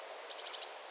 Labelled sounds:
Great Tit (Parus major)
- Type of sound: call
- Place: Baikal Ringing Station, Tankhoy, Irkutsk, Russian Federation
- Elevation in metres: 440
- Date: 2018-05-15 08:32